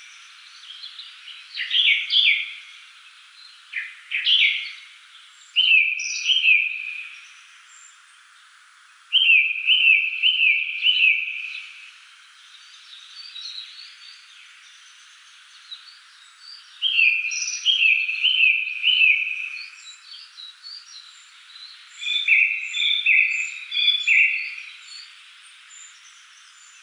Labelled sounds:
Song Thrush (Turdus philomelos)